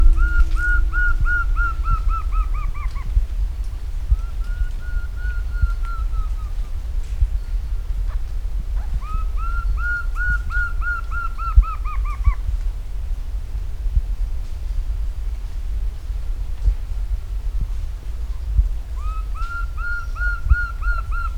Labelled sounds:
Plumbeous Antvireo (Dysithamnus plumbeus)
- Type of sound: song
- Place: Marliéria, Minas Gerais, Brazil
- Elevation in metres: 550
- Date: 2016-07-30 11:00